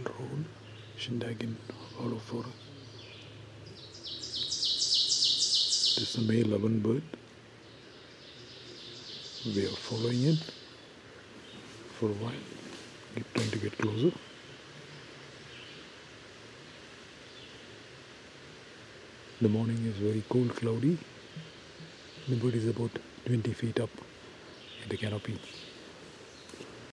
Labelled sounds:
Ovenbird (Seiurus aurocapilla)